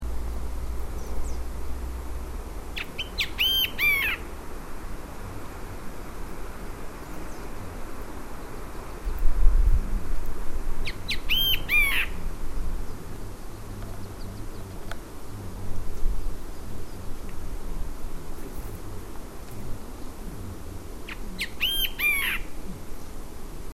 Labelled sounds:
Brown Parrotbill (Cholornis unicolor)
- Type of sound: song
- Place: Yotongla, Bhutan
- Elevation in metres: 3200
- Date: 2011-08-04 10:40